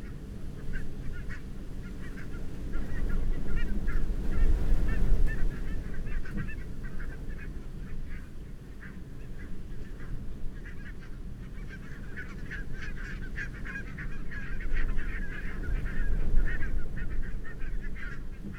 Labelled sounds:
Barnacle Goose (Branta leucopsis)